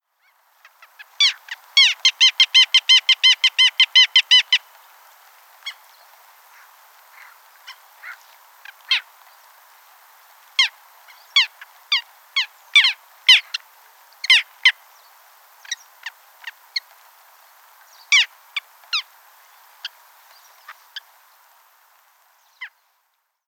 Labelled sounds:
Little Gull (Hydrocoloeus minutus)
- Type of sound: call, song
- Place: Järpen, Åre Municipality, Jämtlands län, Sweden
- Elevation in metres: 320
- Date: 2015-05-17 16:30